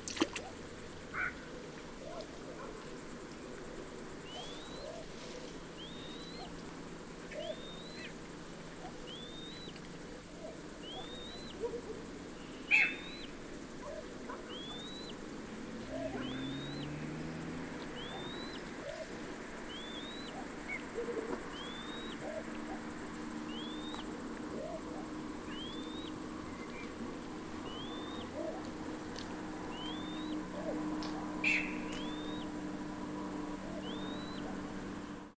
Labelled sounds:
Little Bittern (Ixobrychus minutus)
- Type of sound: call